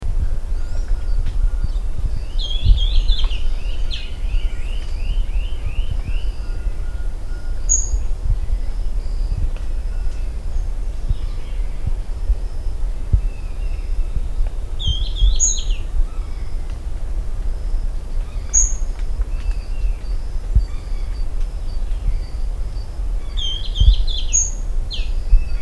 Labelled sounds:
Chico's Tyrannulet (Zimmerius chicomendesi)
- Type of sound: call
- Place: Floresta Estadual Rio Preto-Jacundá, Machadinho d'Oeste, Rondônia, Brazil
- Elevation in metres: 80
- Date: 2013-09-26 06:37
- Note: In open white sand campinarana